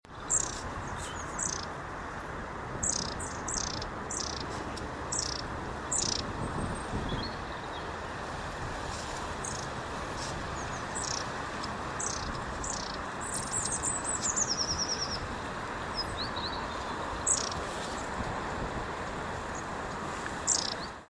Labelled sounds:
Long-tailed Tit (Aegithalos caudatus)
- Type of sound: flight call
- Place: Genneper Parken, Eindhoven, Noord-Brabant, Netherlands
- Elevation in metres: 20
- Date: 2020-03-12 10:27